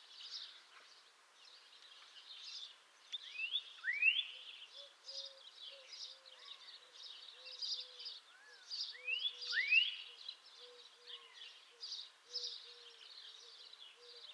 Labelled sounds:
Pyrrhuloxia (Cardinalis sinuatus)
- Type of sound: song